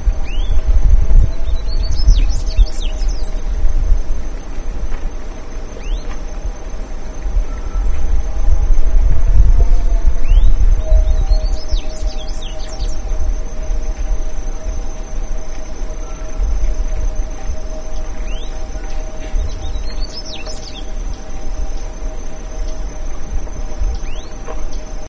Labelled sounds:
Long-tailed Tyrant (Colonia colonus)
- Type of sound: song